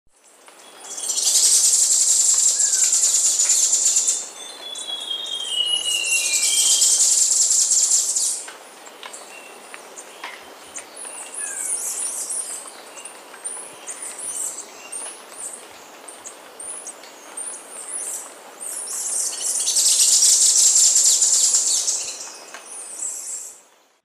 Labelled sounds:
Western Hemispingus (Sphenopsis ochracea)
- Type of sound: duet
- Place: Pichincha: Mindo area, Ecuador
- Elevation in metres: 1600